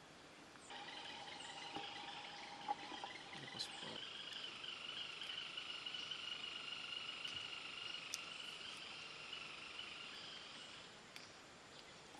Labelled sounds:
Plain-brown Woodcreeper (Dendrocincla fuliginosa)
- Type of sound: song
- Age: adult
- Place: Núcleo da VALE - Carajás, Parauapebas-PA, Pará, Brazil
- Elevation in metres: 650
- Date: 2023-09-06 8:01
- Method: in the hand